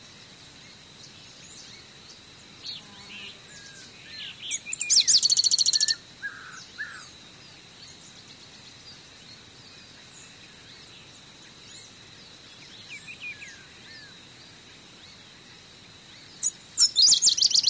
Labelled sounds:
Pale-headed Brushfinch (Atlapetes pallidiceps)
- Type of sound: song